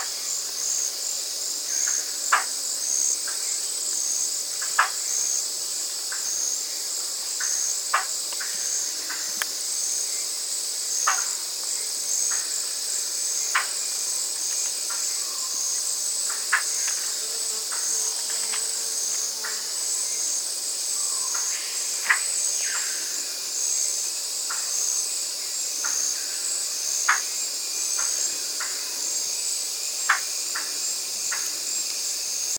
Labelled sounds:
Black-bellied Gnateater (Conopophaga melanogaster)
- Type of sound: call